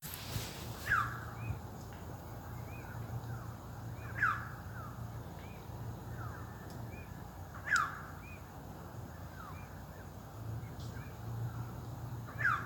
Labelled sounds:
Helmeted Friarbird (Philemon buceroides)
- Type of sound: dawn song
- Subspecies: gordoni
- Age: adult
- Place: Nightcliff, Darwin Municipality, Northern Territory, Australia
- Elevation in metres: 10
- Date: 2022-02-22 06:01
- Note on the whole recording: singing from near top of mangroves